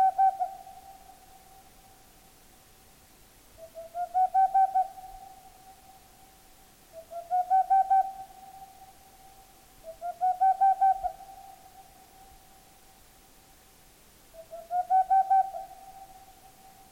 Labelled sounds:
Boreal Owl (Aegolius funereus)
- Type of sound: song